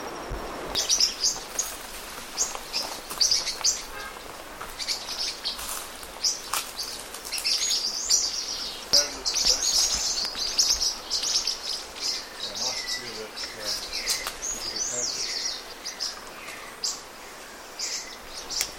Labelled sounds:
Pacific Parrotlet (Forpus coelestis)
- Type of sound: call
- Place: Refugio de Vida Silvestre, Laquipampa, Peru
- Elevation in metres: 950
- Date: 2014-05-13 09:30